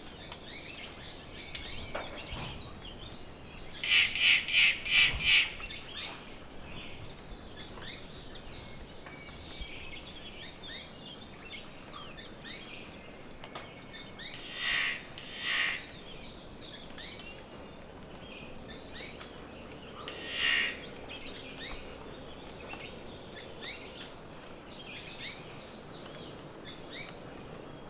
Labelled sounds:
Inca Jay (Cyanocorax yncas)
- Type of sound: call